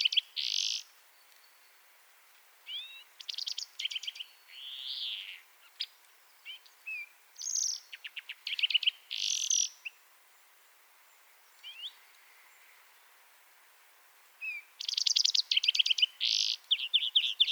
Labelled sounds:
European Greenfinch (Chloris chloris)
- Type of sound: song